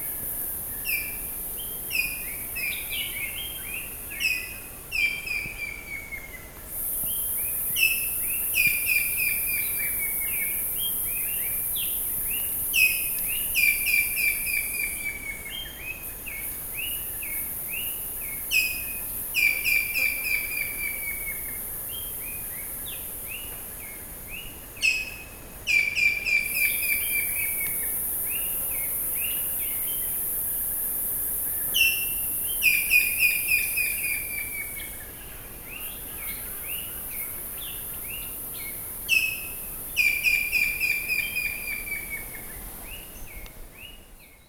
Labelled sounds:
Blue-breasted Kingfisher (Halcyon malimbica)
- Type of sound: call
- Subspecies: malimbica
- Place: Mabira Forest Reserve (The Rain Forest Lodge), Buikwe district, Uganda
- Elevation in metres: 1300
- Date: 2013-12-01 12:00
- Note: Same bird as XC156618